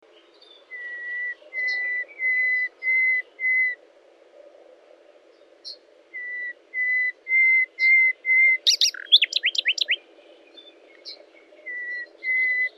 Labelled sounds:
Common Nightingale (Luscinia megarhynchos)
- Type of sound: song
- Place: Gmina Bielawy (near Piotrowice), łowicki, województwo łódzkie, Poland
- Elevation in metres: 90
- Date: 2015-05-16 15:00